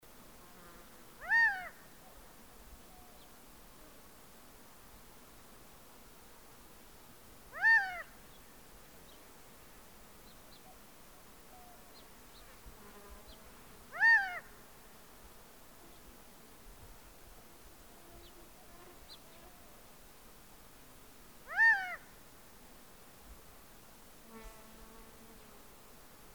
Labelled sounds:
Gambel's Quail (Callipepla gambelii)
- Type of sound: call
- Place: Canon Guadalupe, Sierra Juarez, Baja California, Mexico
- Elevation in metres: 300
- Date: 2008-05-08
- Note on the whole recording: appeared pure Gambel's, but near hybrid with California recorded nearby